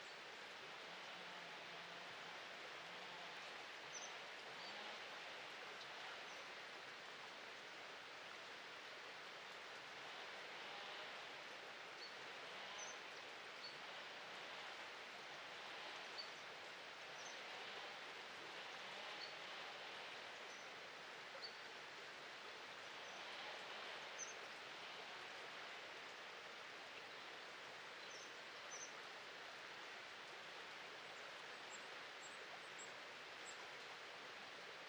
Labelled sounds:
White-throated Dipper (Cinclus cinclus)